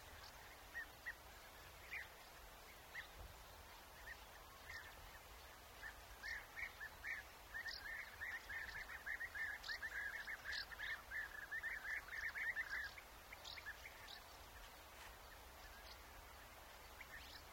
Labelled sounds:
European Bee-eater (Merops apiaster)